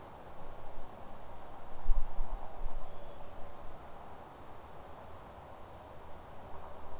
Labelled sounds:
Little Grebe (Tachybaptus ruficollis)
- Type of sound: nocturnal flight call
- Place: Clevedon, North Somerset, England, United Kingdom
- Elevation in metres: 10
- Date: 2020-07-20 03:04